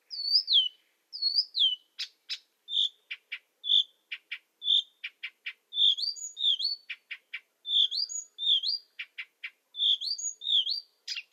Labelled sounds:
Blyth's Reed Warbler (Acrocephalus dumetorum)
- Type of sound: song